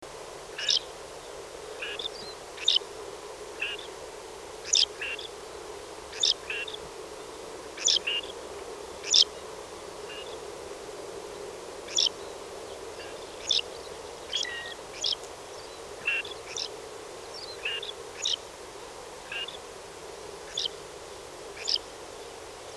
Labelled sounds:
Great Grey Shrike (Lanius excubitor)
- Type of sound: song
- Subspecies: koenigi
- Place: Isla de Lanzarote (near Teguise), Las Palmas, Canary Islands, Spain
- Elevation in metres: 80
- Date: 2003-03-18 11:30